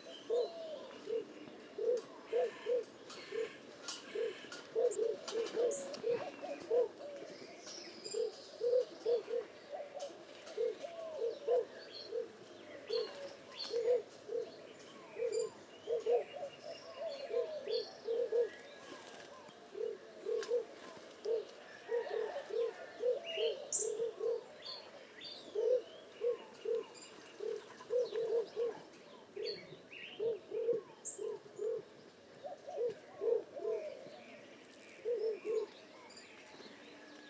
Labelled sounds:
Russet-crowned Motmot (Momotus mexicanus)